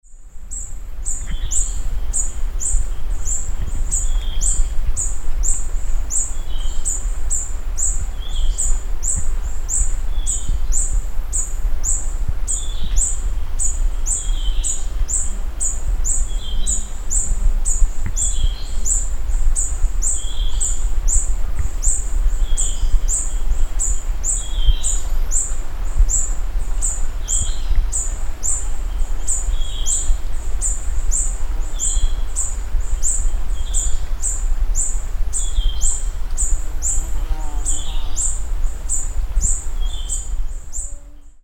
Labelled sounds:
Tawny-bellied Hermit (Phaethornis syrmatophorus)
- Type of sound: lekking
- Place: Abra Patricia, Amazonas, Peru
- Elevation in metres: 2000
- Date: 2008-12-19 12:10